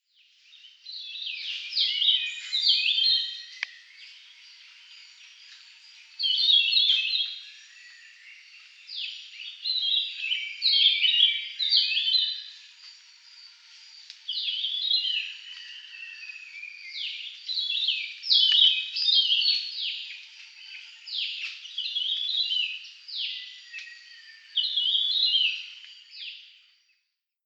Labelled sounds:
Puff-backed Bulbul (Euptilotus eutilotus)
- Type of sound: song
- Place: nr. Lesan Protection Forest, Kabupaten Berau, Kalimantan Timur, Indonesia
- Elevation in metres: 90
- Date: 2019-07-09 08:00